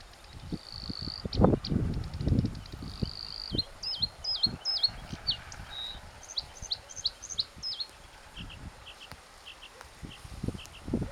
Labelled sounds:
Bluethroat (Luscinia svecica)